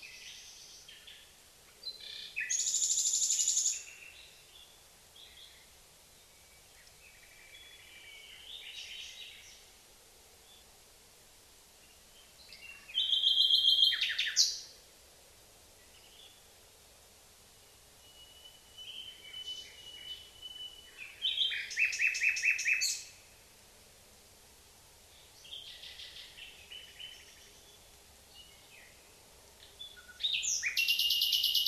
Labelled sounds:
Common Nightingale (Luscinia megarhynchos)
- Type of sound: song